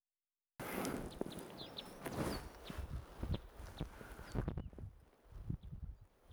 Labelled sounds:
Red Crossbill (Loxia curvirostra)
- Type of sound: flight call
- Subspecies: guillemardi
- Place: Persephone Hiking Trail (near Troodos), Limassol, Cyprus
- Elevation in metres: 1700
- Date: 2020-08-28 11:00